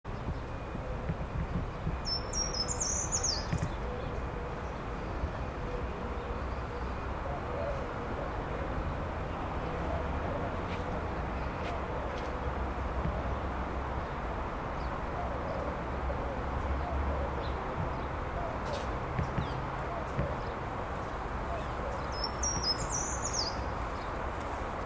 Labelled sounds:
Short-toed Treecreeper (Certhia brachydactyla)
- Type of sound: song
- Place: jardines de los alcázares, sevilla, andalucía, Spain
- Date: 2015-02-23